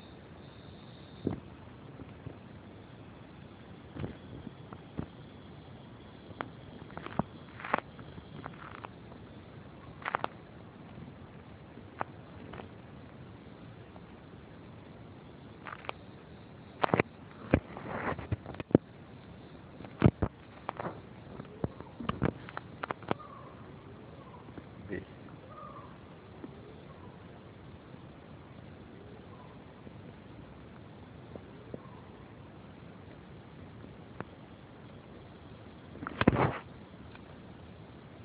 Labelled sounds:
Mottled Wood Owl (Strix ocellata)
- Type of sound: call